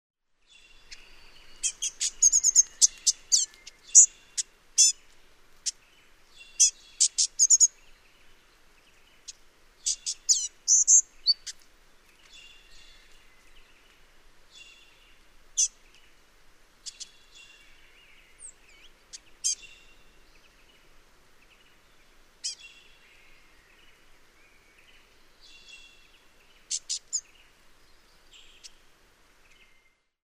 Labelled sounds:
Tasmanian Thornbill (Acanthiza ewingii)
- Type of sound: call
- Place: Waterfall Creek State Reserve, Bruny, Tasmania, Australia
- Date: 2023-10-31 07:00